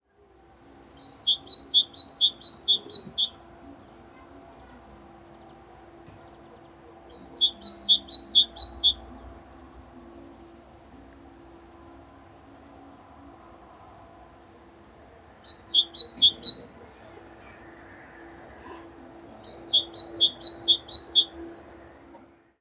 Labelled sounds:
Great Tit (Parus major)
- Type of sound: song
- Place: Quinta Palmeiras (near Luz (Luz de Tavira)), Tavira, Faro, Portugal
- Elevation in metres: 20
- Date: 2021-03-27 17:54
- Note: Recorder: Samsung Galaxy A12 / RecForge II Editing: Audacity (High-pass filter 250Hz/6dB, sound normalized to -3dB)